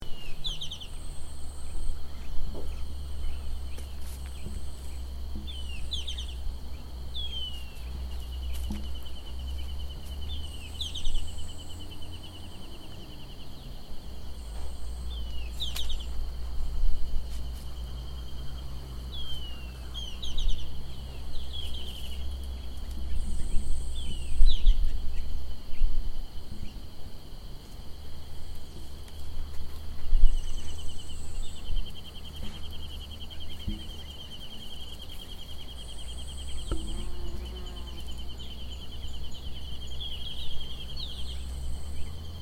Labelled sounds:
Golden-faced Tyrannulet (Zimmerius chrysops)
- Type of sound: song
- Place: Heliconia, Antioquia, Colombia
- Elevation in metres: 1900
- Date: 2017-07-02 08:00
- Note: Same pair as XC469672.But two minutes later